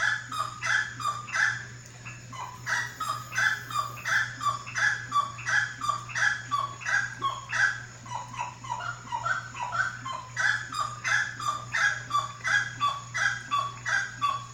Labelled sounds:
Grey-cowled Wood Rail (Aramides cajaneus)
- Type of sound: song